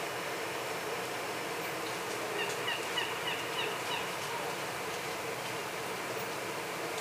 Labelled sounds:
Eurasian Coot (Fulica atra)
- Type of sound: nocturnal flight call
- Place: Montpellier, Hérault, Occitanie, France
- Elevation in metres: 40
- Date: 2023-05-08 01:01